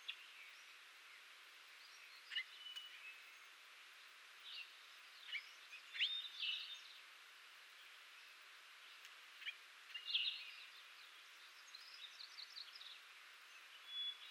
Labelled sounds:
Hepatic Tanager (Piranga hepatica)
- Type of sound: call